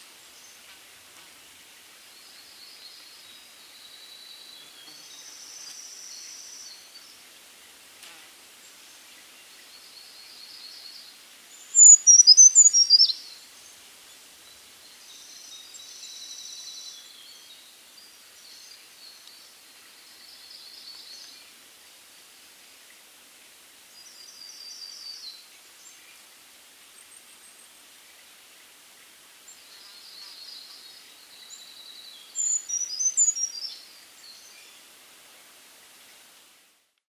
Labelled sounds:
Brown Creeper (Certhia americana)
- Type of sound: song